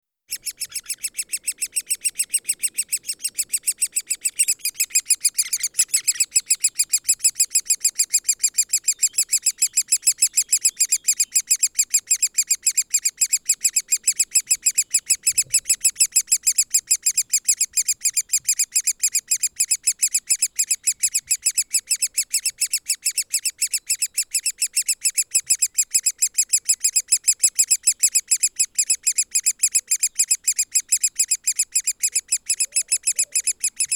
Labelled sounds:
Great Spotted Woodpecker (Dendrocopos major)
- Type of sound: begging call, begging calls of young
- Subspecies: pinetorum
- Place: Beddington Farm, London, United Kingdom
- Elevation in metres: 25
- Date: 2007-05-20 15:00